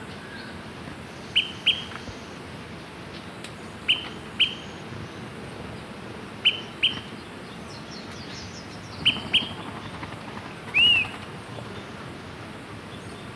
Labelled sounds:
Smoke-colored Pewee (Contopus fumigatus)